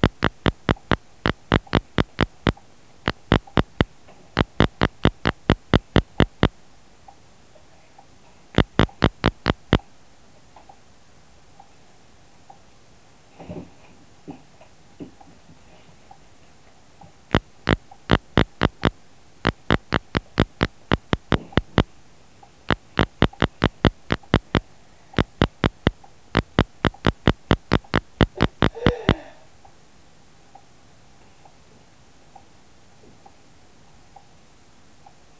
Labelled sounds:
Poecilimon izmirensis
- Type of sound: calling song